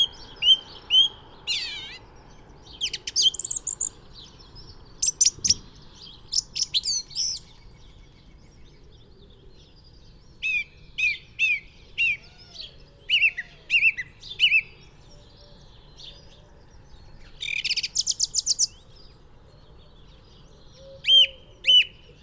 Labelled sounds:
Song Thrush (Turdus philomelos)
- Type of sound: song
- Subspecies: clarkei
- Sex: male
- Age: adult
- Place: Ryedale District (near Helperthorpe), North Yorkshire, England, United Kingdom
- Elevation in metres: 80
- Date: 2023-02-06 06:30